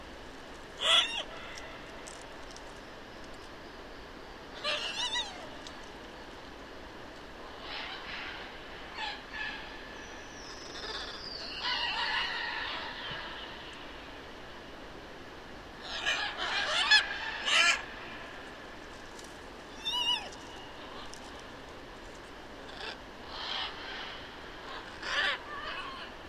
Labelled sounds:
Military Macaw (Ara militaris)
- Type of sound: call
- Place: canyon del sabino Santa María Tecomavaca, Santa María Tecomavaca, Oaxaca, Mexico
- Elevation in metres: 650
- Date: 2017-08-26 09:00
- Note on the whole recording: widltronics mono amplified Tascam DR 05 three bird perched, I guess there are immature calls in this recording